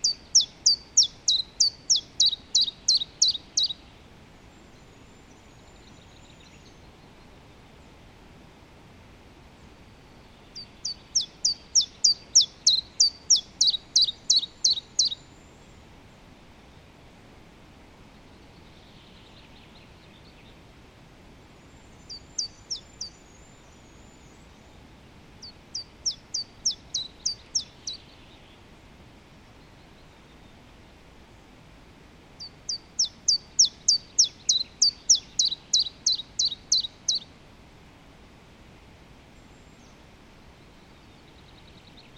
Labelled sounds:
Common Chiffchaff (Phylloscopus collybita)
- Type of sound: song